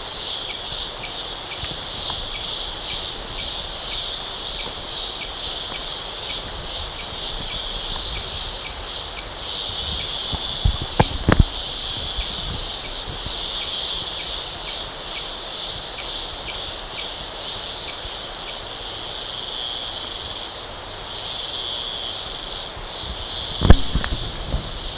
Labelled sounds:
Long-billed Hermit (Phaethornis longirostris)
- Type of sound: song